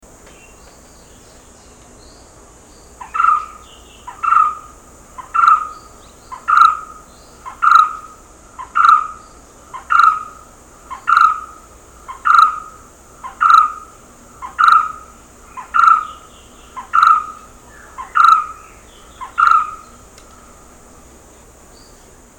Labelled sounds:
White-cheeked Barbet (Psilopogon viridis)
- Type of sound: song
- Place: Periyar River, W of Hornbill Camp, Ernakulam, Kerala, India
- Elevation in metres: 50
- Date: 2016-02-02 14:37